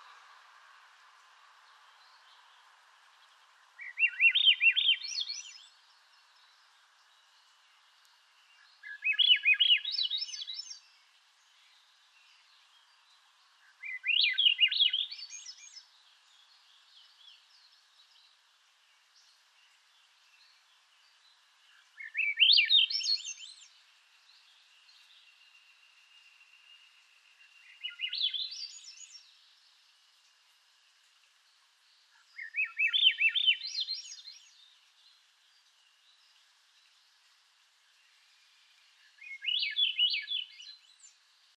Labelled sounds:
Swainson's Thrush (Catharus ustulatus)
- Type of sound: song